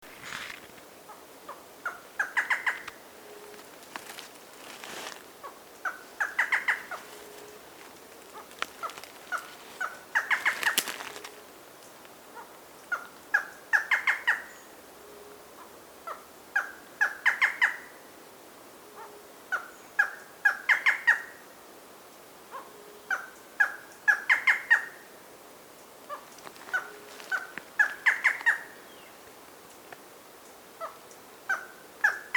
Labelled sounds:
Barred Forest Falcon (Micrastur ruficollis)
- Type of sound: song
- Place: Itamonte, Minas Gerais, Brazil
- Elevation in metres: 1500
- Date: 2014-08-18 07:50